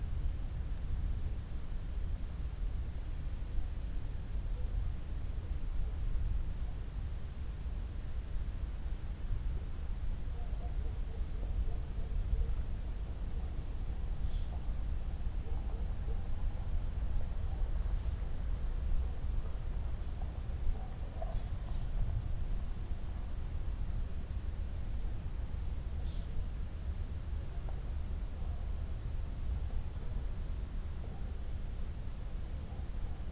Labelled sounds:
Dunnock (Prunella modularis)
- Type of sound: call
- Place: Sarno, Provincia di Salerno, Campania, Italy
- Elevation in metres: 320
- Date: 2021-12-23 12:45